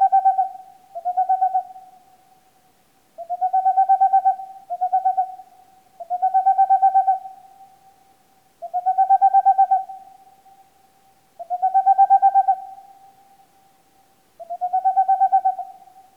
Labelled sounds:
Boreal Owl (Aegolius funereus)
- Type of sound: song